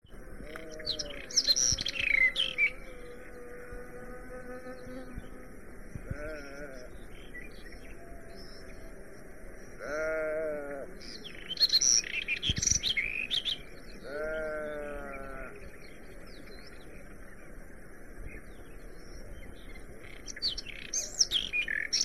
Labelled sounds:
White-throated Robin (Irania gutturalis)
- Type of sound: song
- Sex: male
- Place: Petrified Forest, Lesbos, Greece
- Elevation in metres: 280
- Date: 2013-04-29 07:30
- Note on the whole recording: same bird as XC133124. Rocky terrain within the park, with scattered tress and bushes. Rare vagrant and very rare/sporadic breeder (few confirmed records) on Lesvos. 2-3 birds present this year at the same location!